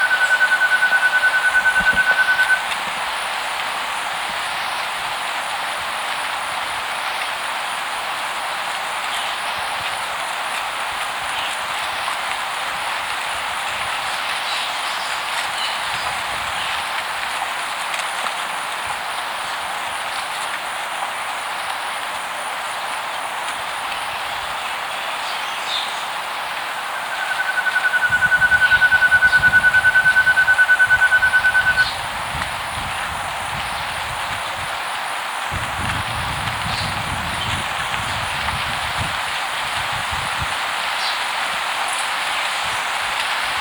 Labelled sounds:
Shining Flycatcher (Myiagra alecto)
- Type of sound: song
- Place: Lake Tolire Besar, Ternate, Indonesia
- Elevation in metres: 30
- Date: 1997-07-27
- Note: Filtered out some wind noise